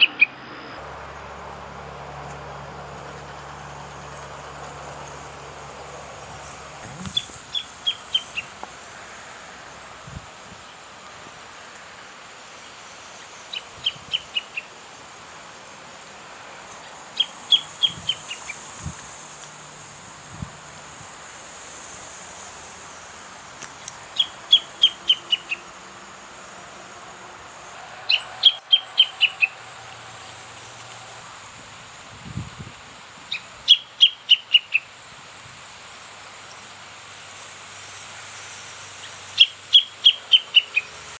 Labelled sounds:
Greater Thornbird (Phacellodomus ruber)